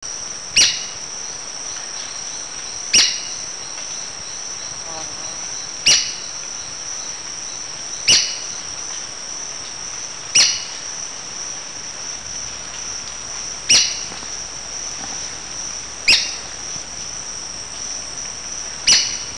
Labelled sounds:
White-crested Spadebill (Platyrinchus platyrhynchos)
- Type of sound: call
- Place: Chullajchaqui logging camp - near Tahuamanu (Madre de Dios), Peru
- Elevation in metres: 375
- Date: 2008-07-16 10:00